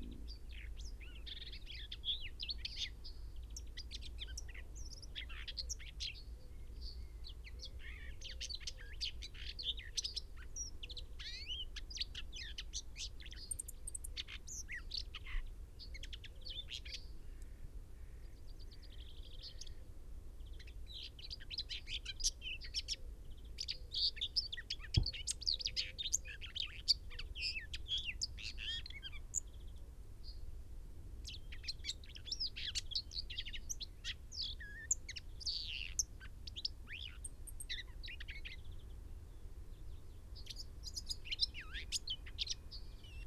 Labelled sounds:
Common Whitethroat (Curruca communis)